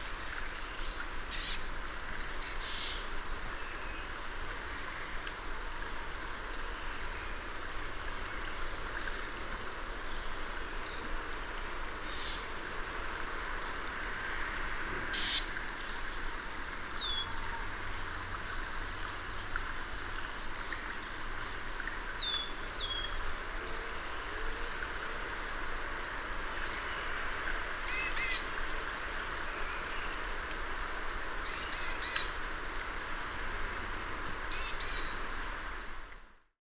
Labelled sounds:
Willow Tit (Poecile montanus)